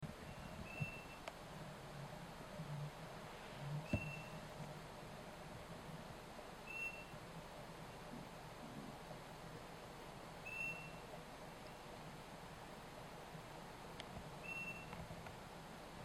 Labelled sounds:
Short-tailed Scimitar Babbler (Napothera danjoui)
- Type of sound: call
- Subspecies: parvirostris
- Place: Bach Ma National Park, Vietnam
- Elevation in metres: 1000
- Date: 2016-01-14 16:30
- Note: A bird calling from a forest gully. Another bird appears to call from further away